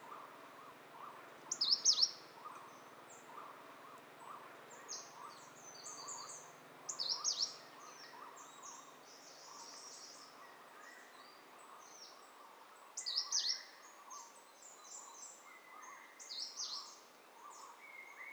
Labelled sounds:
Blyth's Leaf Warbler (Phylloscopus reguloides)
- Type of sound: call
- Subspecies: assamensis
- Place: Kanpetlet-Mindat Rd, Myanmar
- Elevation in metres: 2500
- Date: 2020-03-06 10:45